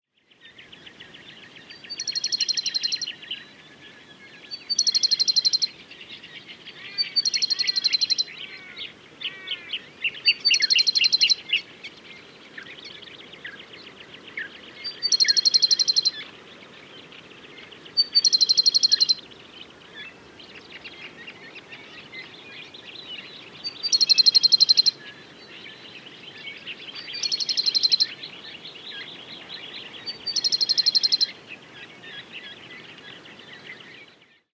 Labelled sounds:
Crimson Chat (Epthianura tricolor)
- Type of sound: song
- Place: Paroo Darling National Park, New South Wales, Australia
- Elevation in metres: 120
- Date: 2020-08-30 09:00